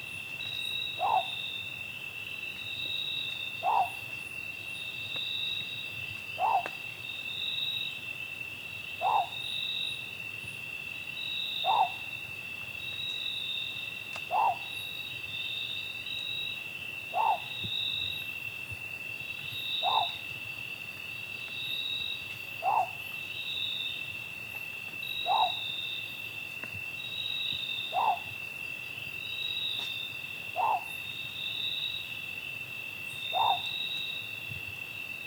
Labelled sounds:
Long-whiskered Owlet (Xenoglaux loweryi)
- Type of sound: song